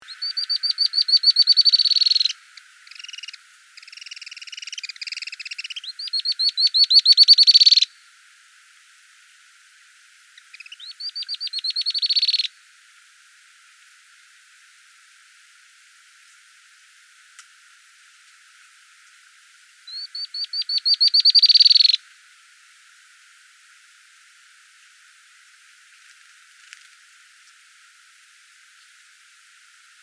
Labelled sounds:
Mouse-colored Thistletail (Asthenes griseomurina)
- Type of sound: song
- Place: Laguna Toreadora, Parque Nacional Cajas, Azuay, Ecuador
- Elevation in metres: 3900
- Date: 2007-12-15 11:50